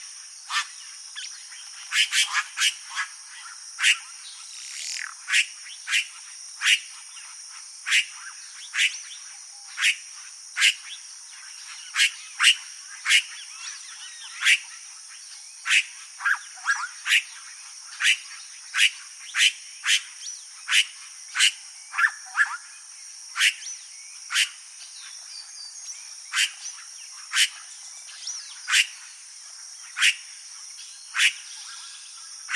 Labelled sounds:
Red-rumped Cacique (Cacicus haemorrhous)
- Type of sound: call
- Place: Reserva Ecológica de Guapi Açu (REGUA), RJ, Brazil
- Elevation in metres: 30
- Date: 2015-10-29 18:00
- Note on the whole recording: Group of 3 birds